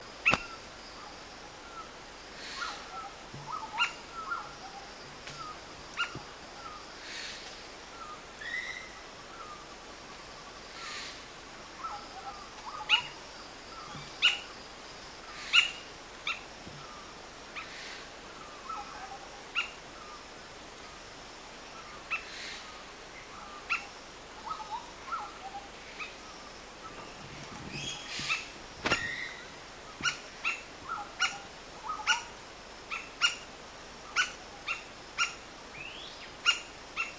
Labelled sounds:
Red-collared Woodpecker (Picus rabieri)
- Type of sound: call
- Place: Ho Ke Go, Vietnam
- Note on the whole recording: Previously published on AVoCet as AV5445. Certainty: 100%. ID determined by: not specifically indicated; recordist normally sees birds recorded and indicates if any question; matches cuts from seen bird (25-26). GPS: for Ke Go, Threatened Birds of Asia. Recorded June 14-19, 1994